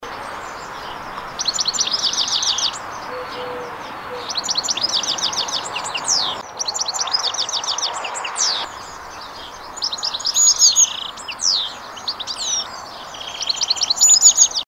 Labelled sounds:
European Goldfinch (Carduelis carduelis)
- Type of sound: song
- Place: Champany Inn, Linlithgow, Falkirk, Scotland, United Kingdom
- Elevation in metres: 70
- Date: 2013-05-10 05:30